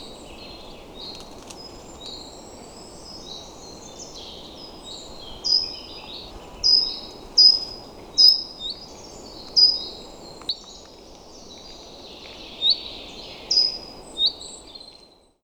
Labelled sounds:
Short-toed Treecreeper (Certhia brachydactyla)